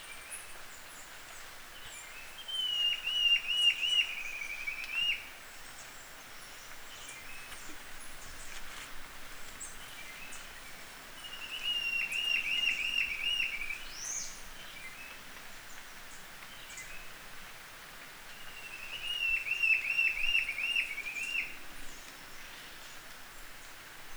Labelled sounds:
Brown-billed Scythebill (Campylorhamphus pusillus)
- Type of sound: song
- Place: Amagusa Reserve Pichincha, Ecuador
- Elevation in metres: 1300
- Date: 2023-11-17 14:41